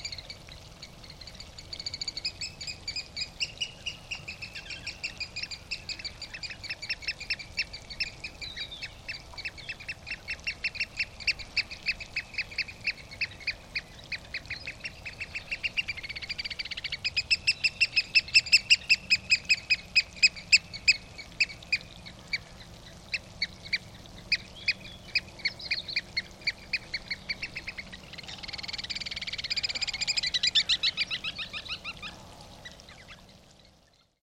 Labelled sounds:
Eurasian Oystercatcher (Haematopus ostralegus)
- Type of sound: call